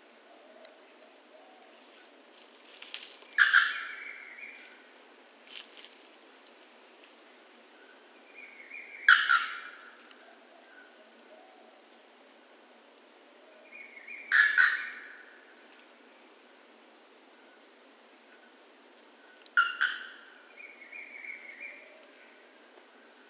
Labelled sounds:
Bare-throated Bellbird (Procnias nudicollis)
- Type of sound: song